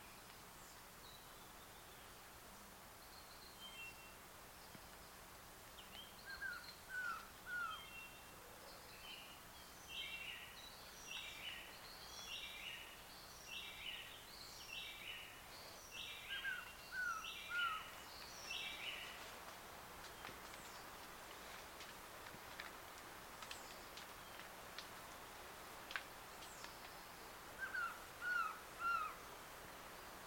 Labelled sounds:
Collared Trogon (Trogon collaris)
- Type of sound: song
- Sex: male
- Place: Parque Regional Barbas-Bremen, Filandia, Quindio. Sector Bremen-Buenos Aires, Colombia
- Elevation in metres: 1900
- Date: 2009-04-07 12:30
- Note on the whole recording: Habitat: Secondary forest border and shrubs Weather: Sunny and clear Code: OHM056B3012 Trogon collaris Equipment: Marantz PMD 222 with Sennheiser ME 66, TDK 60 SA-II